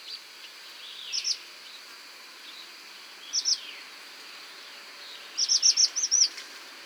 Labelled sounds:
Grey-chinned Minivet (Pericrocotus solaris)
- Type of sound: call
- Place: Nanheng, Taiwan
- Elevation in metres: 2000
- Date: 2020-06-16 09:00